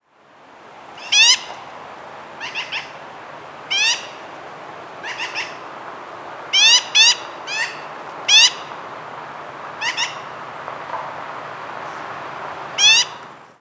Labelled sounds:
Black-billed Magpie (Pica hudsonia)
- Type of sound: call
- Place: Clam Gulch, Kenai Peninsula Borough, Alaska, United States
- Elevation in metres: 40
- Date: 2023-07-30 15:00